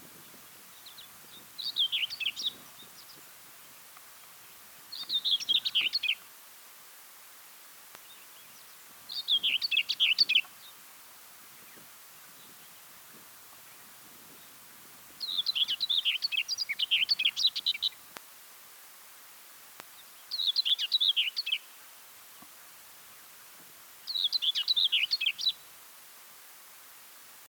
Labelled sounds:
Common Whitethroat (Curruca communis)
- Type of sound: song